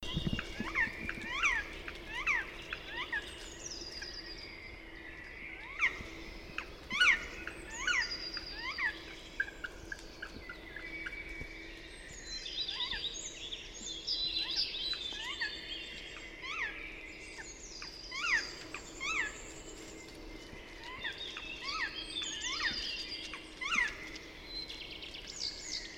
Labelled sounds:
Black Woodpecker (Dryocopus martius)
- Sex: male
- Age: adult
- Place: Drakamöllan, Kristianstad Municipality, Skåne County, Sweden
- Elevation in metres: 50
- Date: 2023-05-22 18:30
- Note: Two male are marking their territory